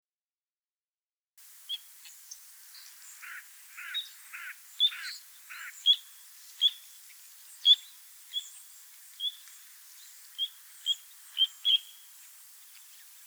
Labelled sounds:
Little Ringed Plover (Charadrius dubius)
- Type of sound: call, flight call, song
- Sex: female, male
- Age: juvenile
- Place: Ammersee S, Binnensee, near Fischen. Landsberg/Lech, Oberbayern, Bayern, Germany
- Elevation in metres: 550
- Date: 2015-08-03 08:26
- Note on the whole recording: Two Little Ringed Plovers, an adult and a young from same year seen nearby on a sandbank; two others I heard behind the sandbank, waterside. The L.R.P. has bred here. After 8:00 they became very animated. HPF, new editated, intervalls shorted